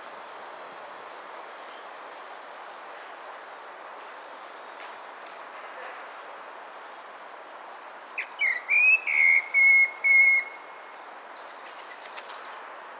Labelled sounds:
Common Blackbird (Turdus merula)
- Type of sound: song